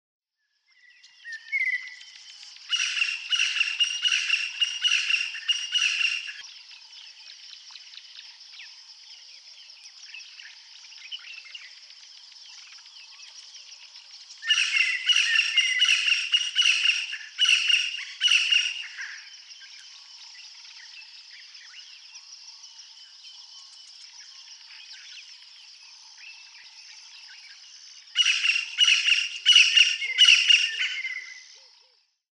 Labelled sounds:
Crested Francolin (Ortygornis sephaena)
- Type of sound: call
- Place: Kilimanjaro Golf and Wildlife Estate, Usa River, Arusha, Tanzania
- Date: 2019-11-10 06:00